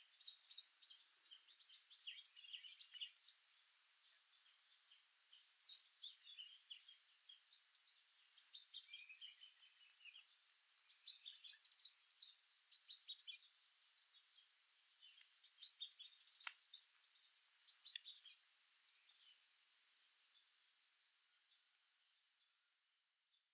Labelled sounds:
Crimson Sunbird (Aethopyga siparaja)